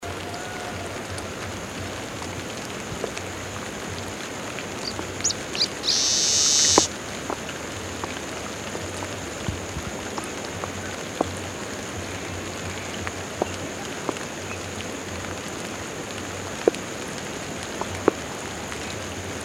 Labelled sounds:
Red-breasted Blackbird (Leistes militaris)
- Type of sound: song
- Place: Napo: km 1.5 Inchillaqui road near Archidona, Ecuador
- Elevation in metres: 560
- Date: 2005-03-23 09:40